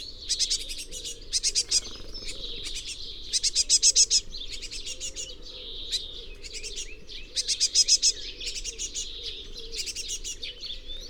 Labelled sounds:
Great Tit (Parus major)
- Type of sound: call